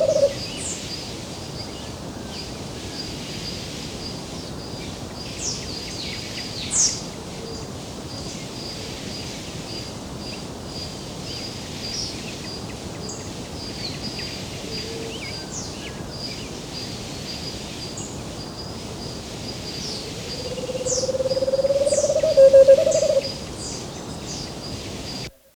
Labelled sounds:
Scaled Antpitta (Grallaria guatimalensis)
- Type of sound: song